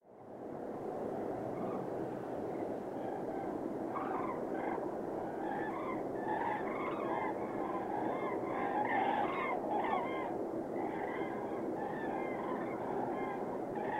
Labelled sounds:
Common Crane (Grus grus)
- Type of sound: flight call
- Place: Strenzfeld, Salzlandkreis, Sachsen-Anhalt, Germany
- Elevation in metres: 80
- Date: 2017-02-18 01:45
- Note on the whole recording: Nightly migration